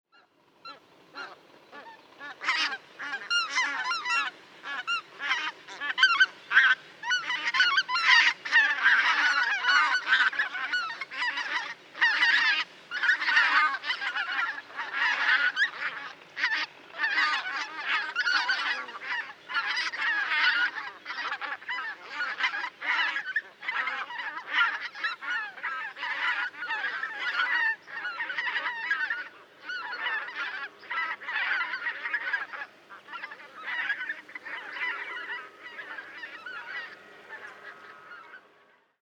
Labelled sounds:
Greater White-fronted Goose (Anser albifrons)
- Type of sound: call
- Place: Albrunna, Öland, Sweden
- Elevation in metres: 140
- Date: 2016-10-19 16:13
- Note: Overflying flock